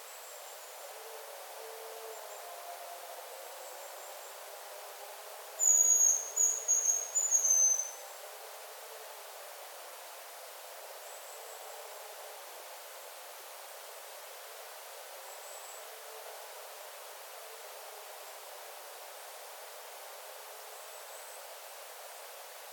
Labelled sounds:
Hazel Grouse (Tetrastes bonasia)
- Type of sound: song